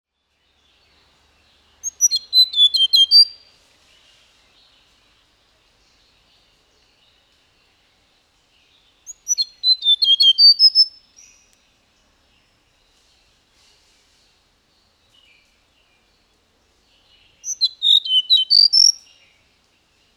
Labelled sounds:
Tickell's Blue Flycatcher (Cyornis tickelliae)
- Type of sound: song
- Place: Nandi Hills, Karnataka, India
- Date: 2019-04-05 6:50